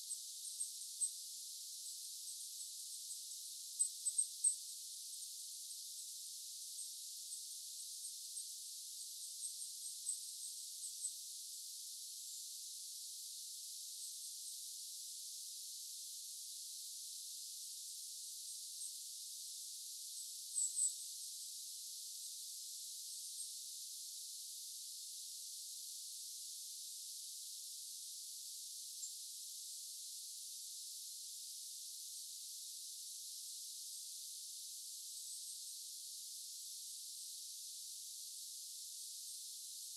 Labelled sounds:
Goldcrest (Regulus regulus)
- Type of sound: call